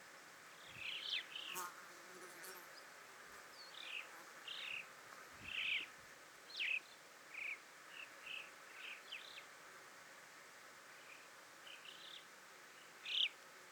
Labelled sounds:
Alpine Chough (Pyrrhocorax graculus)
- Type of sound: call